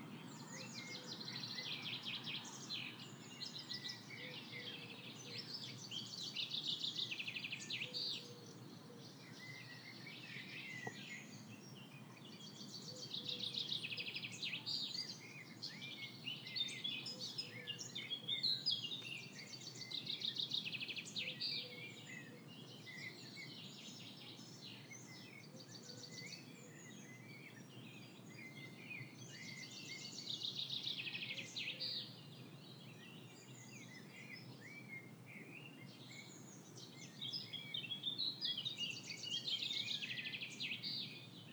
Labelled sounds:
Eurasian Blackcap (Sylvia atricapilla)